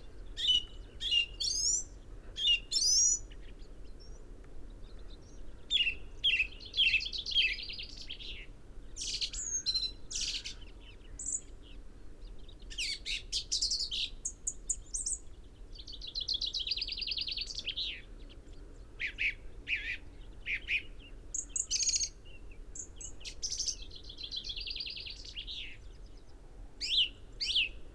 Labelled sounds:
Song Thrush (Turdus philomelos)
- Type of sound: song